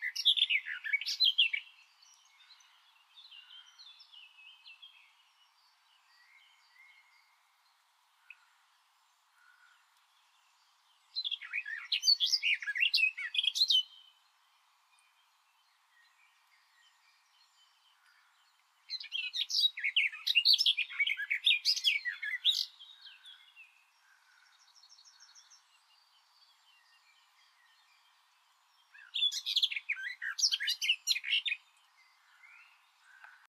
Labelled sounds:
Garden Warbler (Sylvia borin)
- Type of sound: song